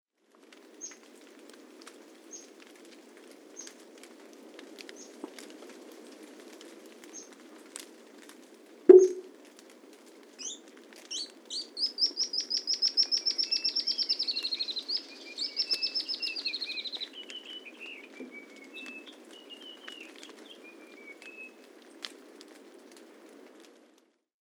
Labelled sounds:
White-browed Spinetail (Hellmayrea gularis)
- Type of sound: call, song
- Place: Bosque Paja Blanca, Chota, Cajamarca, Peru
- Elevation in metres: 2900
- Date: 2008-08-09 11:28